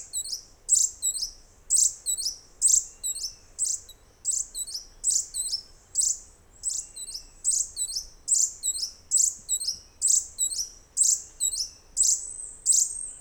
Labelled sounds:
Great-billed Hermit (Phaethornis malaris)
- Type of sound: song